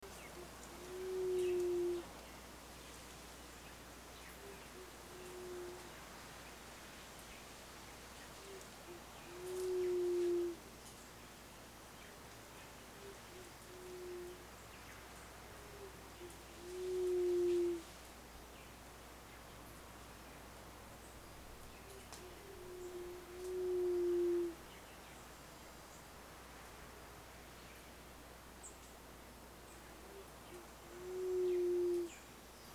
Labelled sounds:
Bridled Quail-Dove (Geotrygon mystacea)
- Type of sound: song
- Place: Guana Island, Tortola, United Kingdom
- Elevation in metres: 20
- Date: 2013-10-16 15:38
- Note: One of 18+ Bridled Quail-Doves that we heard and saw on the island